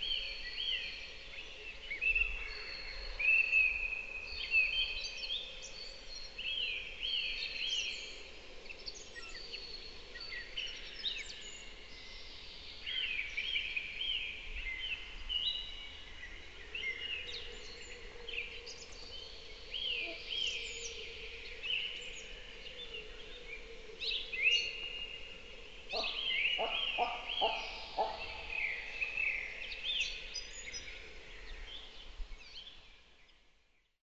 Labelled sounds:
Western Capercaillie (Tetrao urogallus)
- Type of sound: call